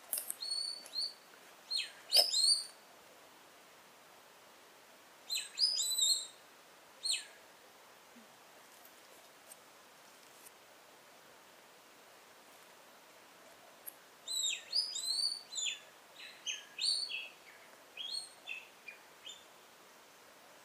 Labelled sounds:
Cinnamon-vented Piha (Lipaugus lanioides)
- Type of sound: song
- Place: Tapiraí, São Paulo, Brazil
- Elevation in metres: 750
- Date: 2021-07-02 14:47